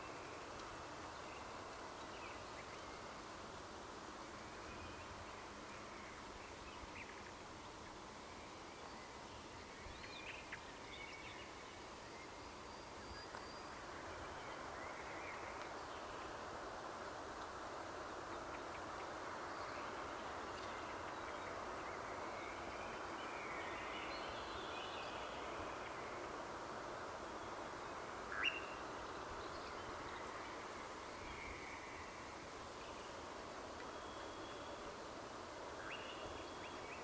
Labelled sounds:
European Nightjar (Caprimulgus europaeus)
- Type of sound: song